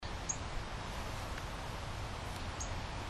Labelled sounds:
Nashville Warbler (Leiothlypis ruficapilla)
- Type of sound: call
- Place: Rocky Point Bird Observatory, Metchosin, Vancouver Island, BC, Canada
- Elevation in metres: 0
- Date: 2011-08-09 06:30